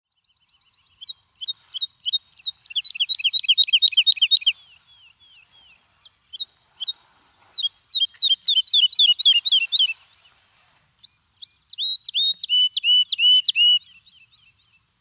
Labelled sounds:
Woodlark (Lullula arborea)
- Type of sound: song
- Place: Boxtel, Boxtel, Noord-Brabant, Netherlands
- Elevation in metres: 10
- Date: 2019-04-07 08:00
- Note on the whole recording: highpass filter, ruisonderdrukking